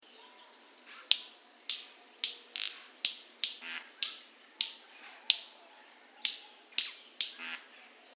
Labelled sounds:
White-bearded Manakin (Manacus manacus)
- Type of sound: mechanical sound
- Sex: male
- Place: Rebio Tinguá, Nova Iguaçu, RJ, Brazil
- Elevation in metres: 130
- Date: 2015-08-05 10:00